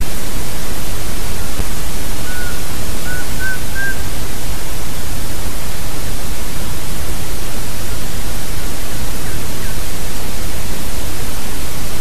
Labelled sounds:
Eurasian Pygmy Owl (Glaucidium passerinum)
- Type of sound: call
- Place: Vecpils pagasts, Durbe Municipality, Latvia
- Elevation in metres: 70
- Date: 2021-01-16 8:03